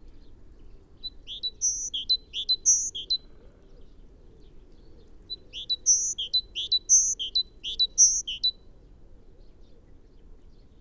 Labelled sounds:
Great Tit (Parus major)